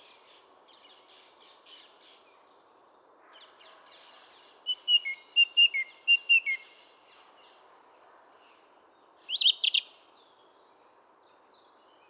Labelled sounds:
Song Thrush (Turdus philomelos)
- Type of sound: song